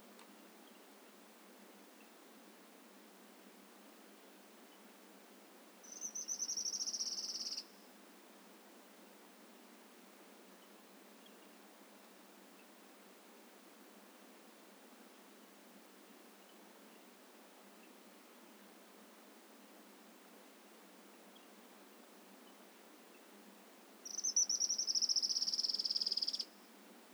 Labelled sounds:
White-browed Spinetail (Hellmayrea gularis)
- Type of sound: call, song
- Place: Cerro Páramo de Miraflores, Colombia
- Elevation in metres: 3400
- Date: 2024-02-27 06:30